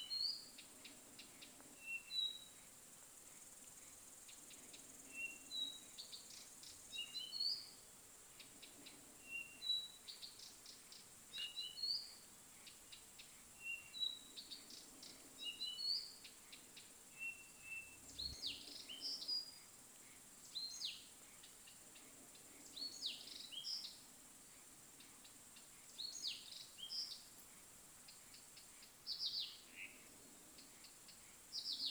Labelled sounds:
Blyth's Reed Warbler (Acrocephalus dumetorum)
- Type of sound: song